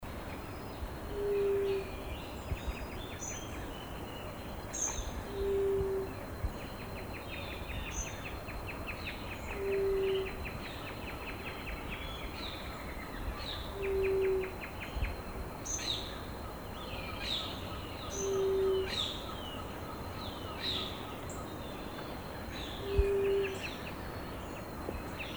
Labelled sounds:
Grey-fronted Dove (Leptotila rufaxilla)
- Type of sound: song
- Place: Cantareira park entrance, Sao Paulo state, Brazil
- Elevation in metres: 870
- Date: 2007-10-17 09:30